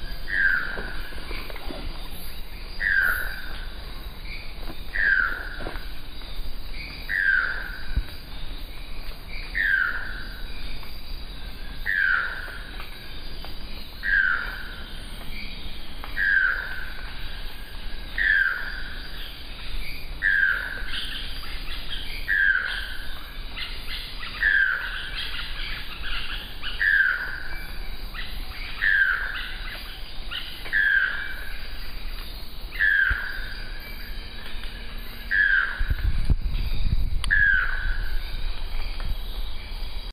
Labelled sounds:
Channel-billed Toucan (Ramphastos vitellinus)
- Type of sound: song